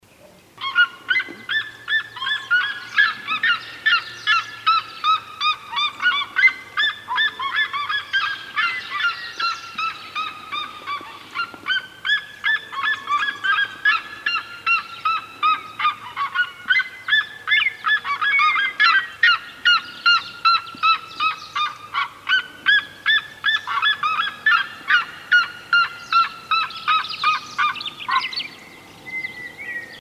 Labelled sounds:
Red-legged Seriema (Cariama cristata)
- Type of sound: song in duet
- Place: Chapada dos Guimarães. Road to Água Fria., Brazil
- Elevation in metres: 380
- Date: 2000-08-30 07:59